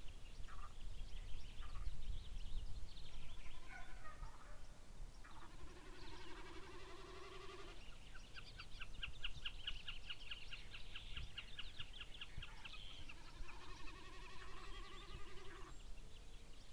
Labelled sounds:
Common Snipe (Gallinago gallinago)